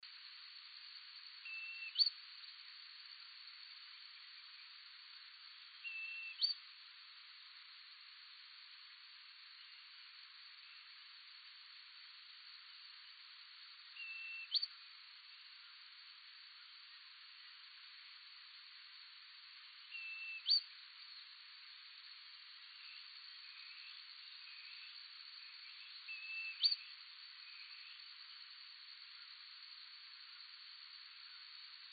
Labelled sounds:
Peruvian Tyrannulet (Zimmerius viridiflavus)
- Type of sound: song
- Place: La Esperanza - Amazonas, Peru
- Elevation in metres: 1900
- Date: 2010-09-10